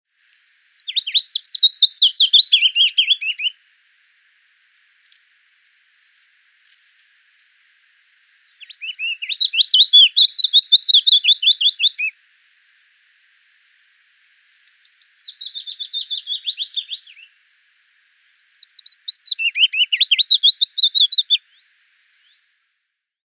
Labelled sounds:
Willow Warbler (Phylloscopus trochilus)
- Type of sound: song
- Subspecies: trochilus
- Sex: male
- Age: adult
- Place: Powiat tarnogórski, Śląskie, Poland
- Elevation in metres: 300
- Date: 2021-04-23 17:00